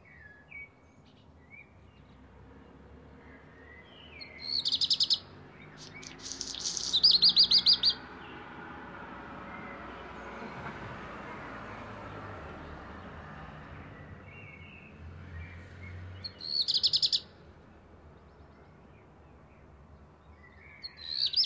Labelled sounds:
Black Redstart (Phoenicurus ochruros)
- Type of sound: song